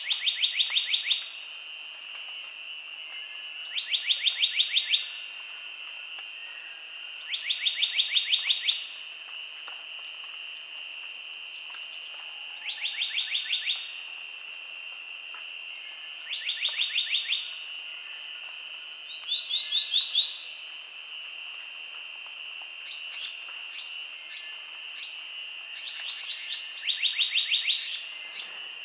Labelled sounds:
Black-naped Monarch (Hypothymis azurea)
- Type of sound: song